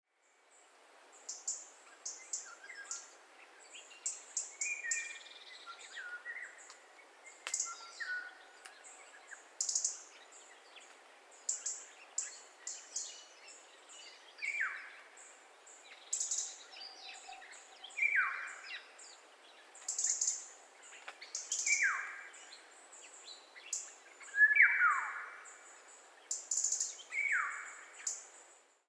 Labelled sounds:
European Robin (Erithacus rubecula)
- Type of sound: alarm call
- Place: Działdowo, działdowski, warmińsko-mazurskie, Poland
- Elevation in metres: 150
- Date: 2016-07-30 18:00